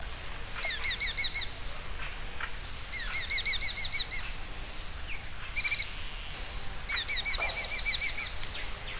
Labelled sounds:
Bat Falcon (Falco rufigularis)
- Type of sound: call
- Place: Casa Maria, Carabobo 700 -, Venezuela
- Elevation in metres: 750
- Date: 2003-07-22 08:00